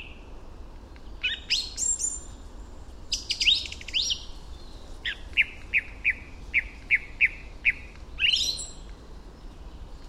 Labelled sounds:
Song Thrush (Turdus philomelos)
- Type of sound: song